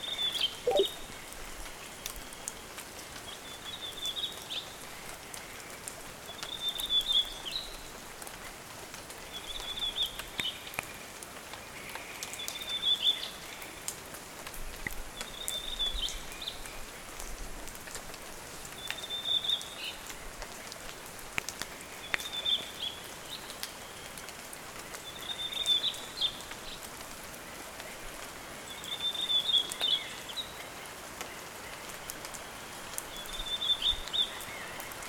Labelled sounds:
Glossy-black Thrush (Turdus serranus)
- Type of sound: song